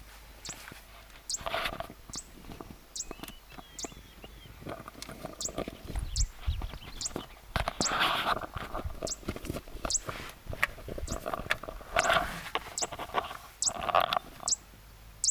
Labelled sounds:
Zitting Cisticola (Cisticola juncidis)